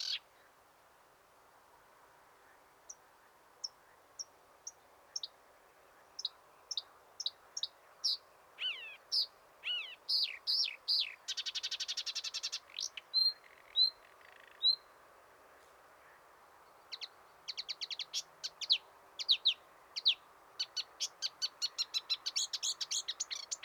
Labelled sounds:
Marsh Warbler (Acrocephalus palustris)
- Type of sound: song